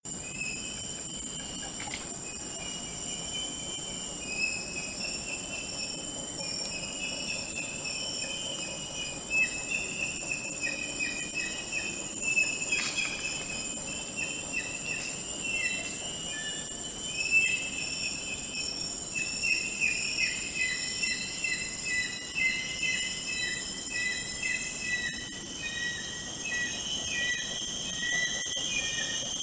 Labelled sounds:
Changeable Hawk-Eagle (Nisaetus cirrhatus)
- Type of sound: call
- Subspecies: limnaeetus
- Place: Ayer Hitam Forest Reserve, Puchong, Selangor, Malaysia
- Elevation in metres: 50
- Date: 2021-04-17 12:12